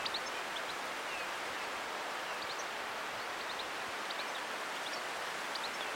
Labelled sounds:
European Goldfinch (Carduelis carduelis)
- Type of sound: call, flight call
- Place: Gedser, Kroghage, Denmark
- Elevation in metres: 3
- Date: 2017-10-29 10:42